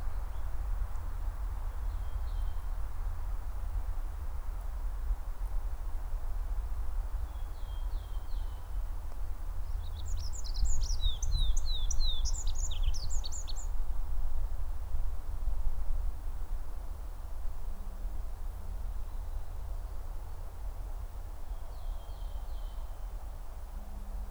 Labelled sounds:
Olive-backed Pipit (Anthus hodgsoni)
- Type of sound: song